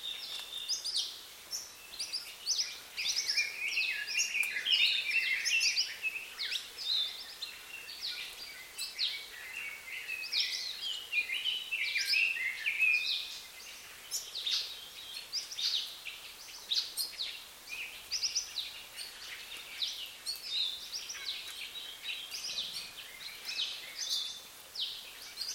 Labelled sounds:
Hawaii Creeper (Loxops mana)